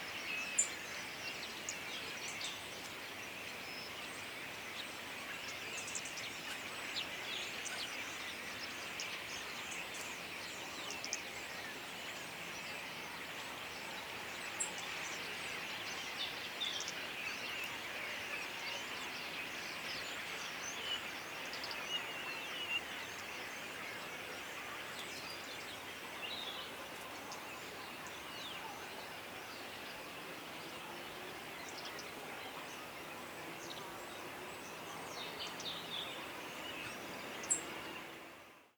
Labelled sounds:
Song Thrush (Turdus philomelos)
- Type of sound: call